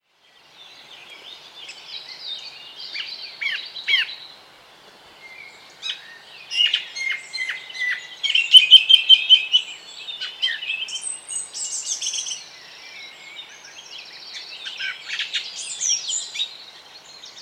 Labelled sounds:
Song Thrush (Turdus philomelos)
- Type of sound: song
- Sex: male
- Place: Gatuzières, Lozère, Occitanie, France
- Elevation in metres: 800
- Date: 2020-07-04 06:00